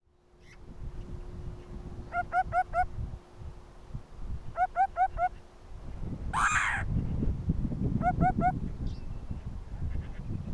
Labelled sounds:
Eurasian Hoopoe (Upupa epops)
- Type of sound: call
- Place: Marjal dels Moros (Sagunt), Valencia, Comunidad Valenciana, Spain
- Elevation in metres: 0
- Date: 2021-03-07 07:57